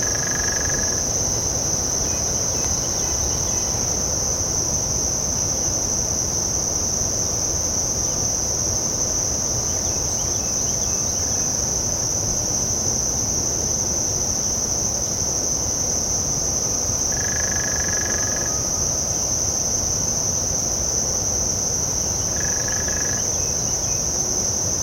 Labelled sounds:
Hairy Woodpecker (Leuconotopicus villosus)
- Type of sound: drumming